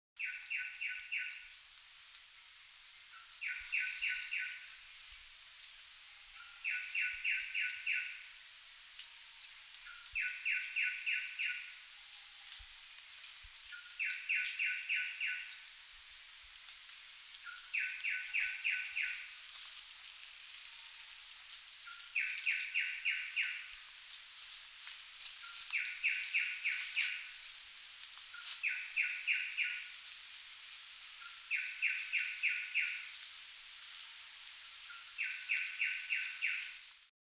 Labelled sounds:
Sakhalin Leaf Warbler (Phylloscopus borealoides)
- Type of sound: call
- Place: Samathi Pagoda, Kep, Cambodia
- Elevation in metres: 120
- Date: 2014-02-24 16:20